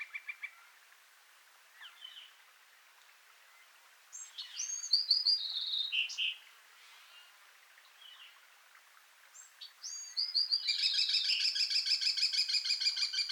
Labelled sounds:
Bewick's Wren (Thryomanes bewickii)
- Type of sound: song